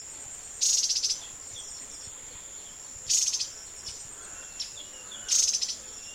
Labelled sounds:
Green Hylia (Hylia prasina)
- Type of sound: call
- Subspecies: prasina
- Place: Grand-Lahou, Lagunes, Ivory Coast
- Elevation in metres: 60
- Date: 2016-07-03 09:00